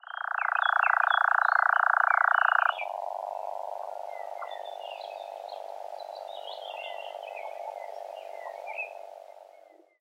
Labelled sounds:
Rufous-cheeked Nightjar (Caprimulgus rufigena)
- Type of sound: call
- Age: adult
- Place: JB Marks Local Municipality (near Buffelsvallei), Southern DC, North West, South Africa
- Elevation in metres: 1500
- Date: 2021-09-29 05:00
- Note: Very strange call in an area of low rock-covered hills. Starts off with normal rattle, then changes to a call I have not heard before